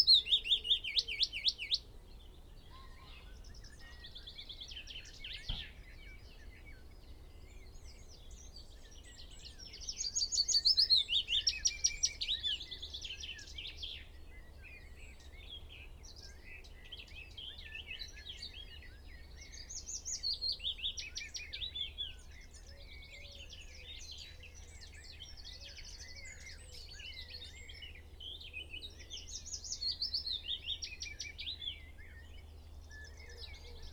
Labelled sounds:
Willow Warbler (Phylloscopus trochilus)
- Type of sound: song